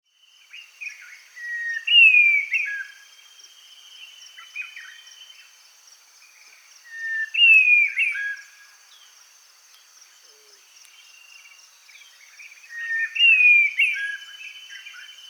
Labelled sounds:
Miombo Rock Thrush (Monticola angolensis)
- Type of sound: song
- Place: Chintumukulu Conservancy, Muchinga Province, Zambia
- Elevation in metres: 1400
- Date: 2020-12-10 00:00